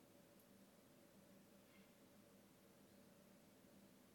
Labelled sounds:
Grey Heron (Ardea cinerea)
- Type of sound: flight call, nocturnal flight call
- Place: Coudray, Mayenne, Pays de la Loire, France
- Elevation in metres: 70
- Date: 2000-04-28 05:00